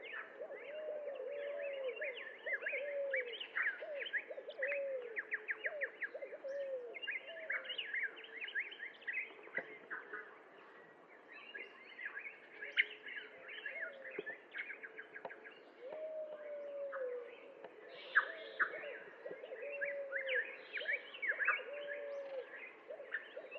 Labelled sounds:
Red-billed Pigeon (Patagioenas flavirostris)
- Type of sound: song